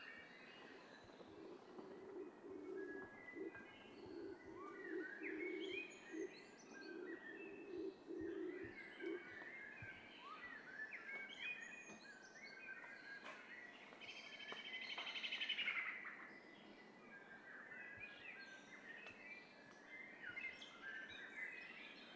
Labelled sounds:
Bolle's Pigeon (Columba bollii)
- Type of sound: song
- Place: Isla de la Palma, Santa Cruz de Tenerife, Canary Islands, Spain
- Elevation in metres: 850
- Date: 2013-02-17 15:30
- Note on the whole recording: Very soft song!